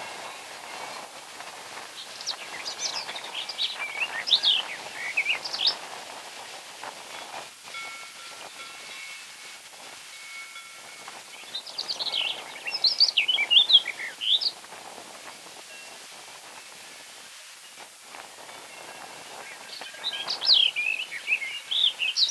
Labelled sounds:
Garden Warbler (Sylvia borin)
- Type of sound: song